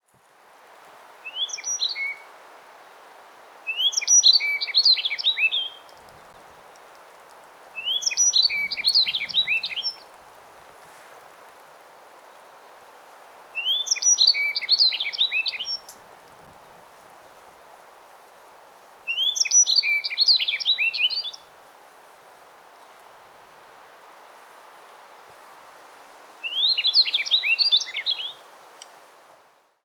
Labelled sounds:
Rustic Bunting (Emberiza rustica)
- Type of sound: song
- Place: Kuusamo, Koillismaa, Northern Ostrobothnia, Finland
- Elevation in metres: 260
- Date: 2023-06-13 10:00